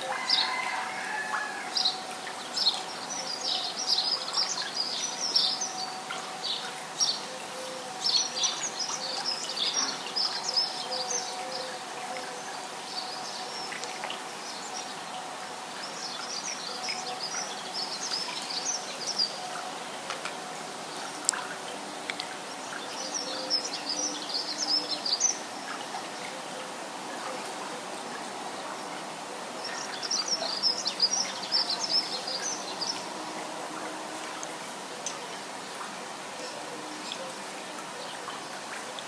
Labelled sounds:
Dunnock (Prunella modularis)
- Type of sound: song